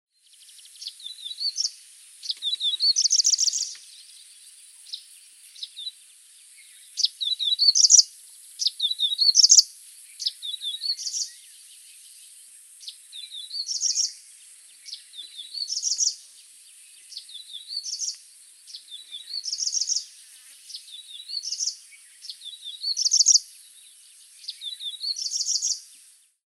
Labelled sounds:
Grey-breasted Prinia (Prinia hodgsonii)
- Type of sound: song
- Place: Manas National Park, Assam, India
- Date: 2018-04-09 10:00